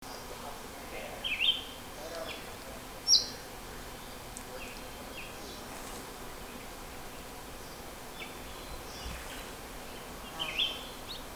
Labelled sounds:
Akiapolaau (Hemignathus wilsoni)
- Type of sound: call, a male, tapping at ends
- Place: United States Hakalau NWR, E slope Mauna Kea, Hawai'i (Big Island), HA, United States
- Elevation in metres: 1800
- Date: 2010-06-16 14:00